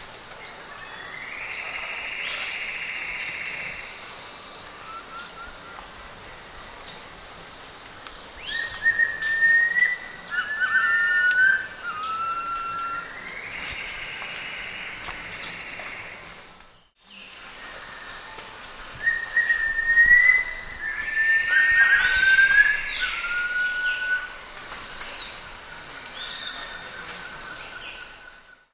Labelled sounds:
Western Striolated Puffbird (Nystalus obamai)
- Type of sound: song